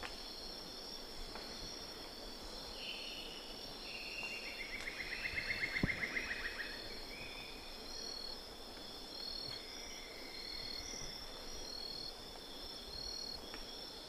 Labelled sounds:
Strong-billed Woodcreeper (Xiphocolaptes promeropirhynchus)
- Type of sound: song